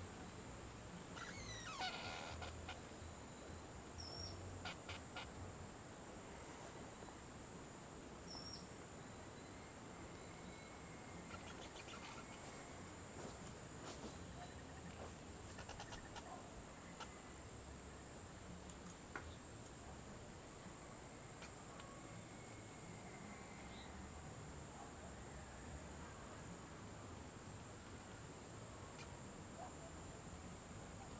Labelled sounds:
Ochre-lored Flatbill (Tolmomyias flaviventris)
- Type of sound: song